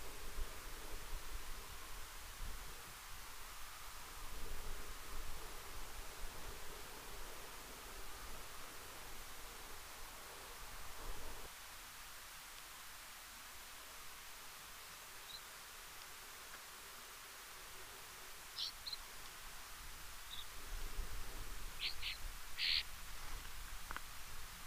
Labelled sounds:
Snow Bunting (Plectrophenax nivalis)
- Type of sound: flight call